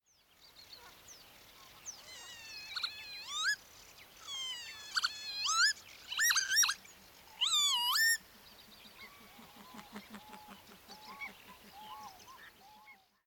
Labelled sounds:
Northern Lapwing (Vanellus vanellus)
- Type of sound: song
- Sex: male
- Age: adult
- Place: Skåraviken, Nyköping Municipality, Södermanlands län, Sweden
- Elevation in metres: 20
- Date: 2022-06-07
- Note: Grabado a la orilla de una gran laguna que tiene los márgenes relativamente despejados